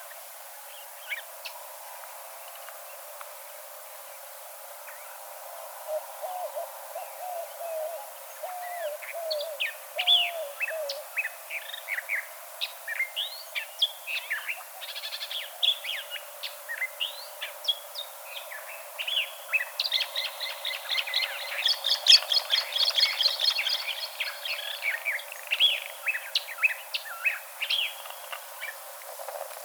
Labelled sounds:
Ocellated Thrasher (Toxostoma ocellatum)
- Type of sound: song